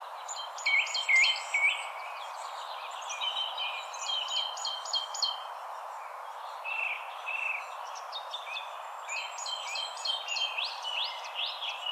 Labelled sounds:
Great Tit (Parus major)
- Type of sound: call, song
- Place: Siebentischwald, Augsburg, Bavarian Swabia, Bavaria, Germany
- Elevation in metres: 500
- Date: 2014-06-02 07:00
- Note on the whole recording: A>song -- B>call or song? --- In open-mixed forest -- sound was trapped